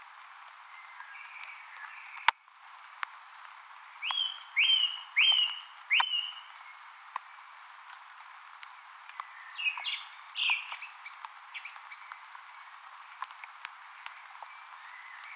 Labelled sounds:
Song Thrush (Turdus philomelos)
- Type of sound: song